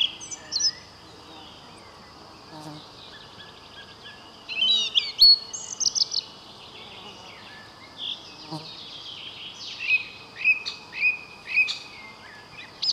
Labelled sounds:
Song Thrush (Turdus philomelos)
- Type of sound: song